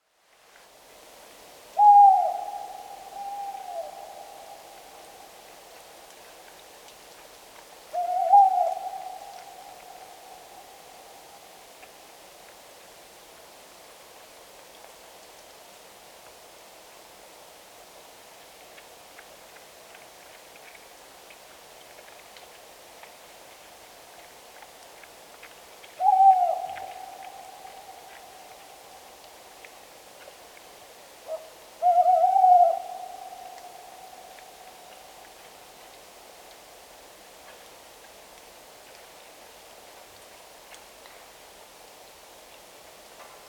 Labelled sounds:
Tawny Owl (Strix aluco)
- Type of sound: song
- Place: Sierra de las Nieves (near Ojén), Málaga, Andalusia, Spain
- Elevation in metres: 850
- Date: 2014-06-11 23:30
- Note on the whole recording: The munching sound is Wild Boar feeding nearby